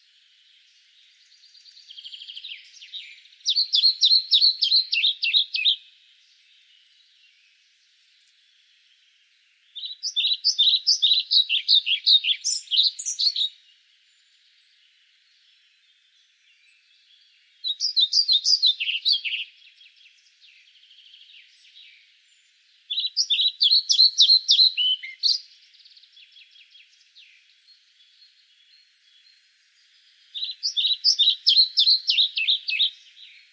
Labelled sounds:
European Pied Flycatcher (Ficedula hypoleuca)
- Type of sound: song